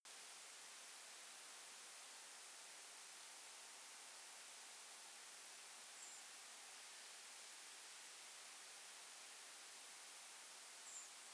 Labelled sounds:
Redwing (Turdus iliacus)
- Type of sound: flight call, nocturnal flight call
- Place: Arnhem, Arnhem, Gelderland, Netherlands
- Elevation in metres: 10
- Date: 2019-10-21 02:23
- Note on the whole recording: 1 call of a Song Thrush in between